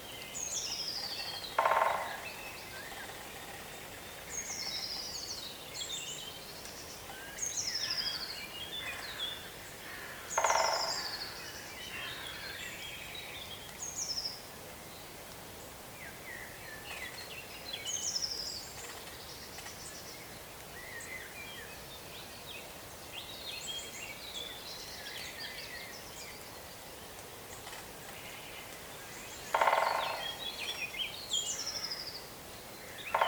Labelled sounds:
Great Spotted Woodpecker (Dendrocopos major)
- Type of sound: drumming